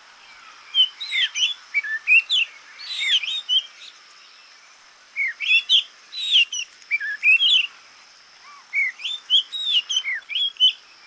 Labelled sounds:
Rufous-necked Laughingthrush (Pterorhinus ruficollis)